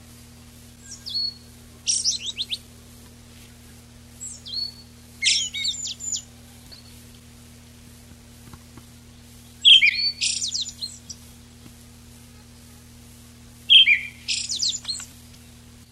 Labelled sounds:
Eyebrowed Thrush (Turdus obscurus)
- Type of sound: song